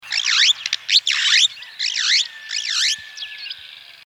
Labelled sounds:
White-crowned Starling (Lamprotornis albicapillus)
- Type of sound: call
- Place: Liben plains, Oromia, Ethiopia
- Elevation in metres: 1600
- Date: 2015-12-18